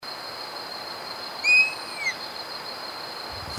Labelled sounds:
Striped Owl (Asio clamator)
- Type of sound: begging call, call
- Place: Area de Conservación Privada San Antonio, Peru
- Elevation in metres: 2100
- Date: 2013-08-13 22:00
- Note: I guess it is a juv call